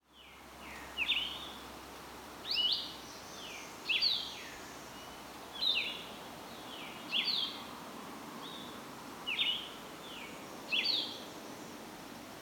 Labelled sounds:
Blue-headed Vireo (Vireo solitarius)
- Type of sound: song
- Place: Rock Pilot Trail, Haywood Cty, North Carolina, United States
- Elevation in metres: 1500
- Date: 2020-06-23 6:39